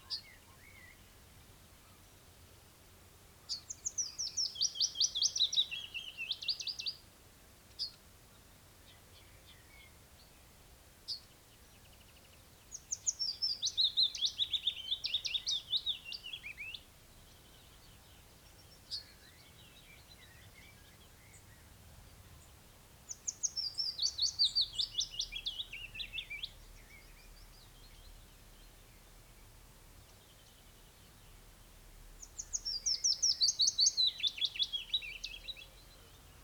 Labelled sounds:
Willow Warbler (Phylloscopus trochilus)
- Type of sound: song